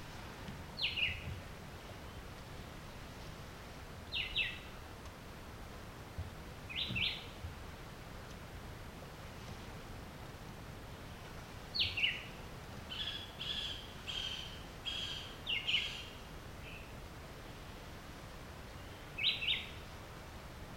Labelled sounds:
Yucatan Vireo (Vireo magister)
- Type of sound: song